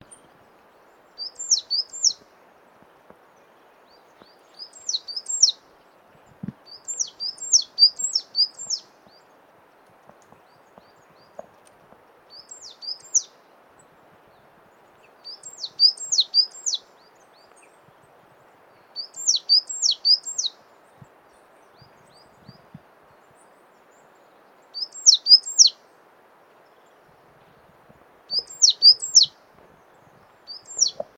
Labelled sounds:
Coal Tit (Periparus ater)
- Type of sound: song
- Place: Sierra de Béjar (near Candelario), Salamanca, Castilla y León, Spain
- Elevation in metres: 1300
- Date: 2022-01-03 11:00